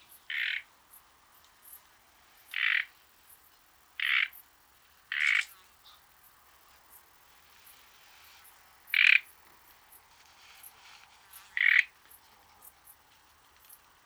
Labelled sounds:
Common Nightingale (Luscinia megarhynchos)
- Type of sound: alarm call, call
- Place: Héliport CROSS Gris Nez (near Audinghen), Pas-de-Calais, Hauts-de-France, France
- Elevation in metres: 50
- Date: 2023-09-08 09:00